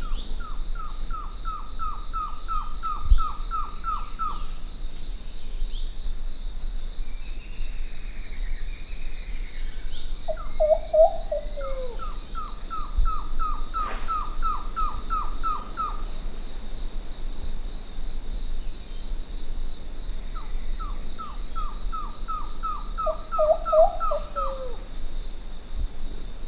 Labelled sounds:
Plumbeous Pigeon (Patagioenas plumbea)
- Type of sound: song